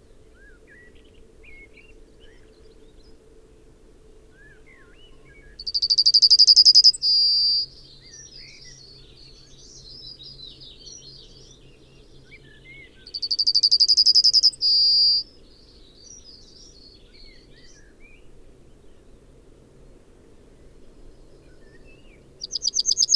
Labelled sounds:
Yellowhammer (Emberiza citrinella)
- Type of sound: song